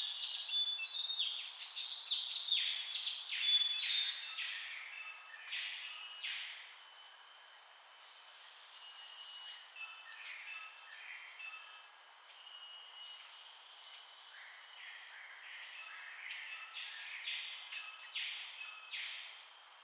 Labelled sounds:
Blue-rumped Parrot (Psittinus cyanurus)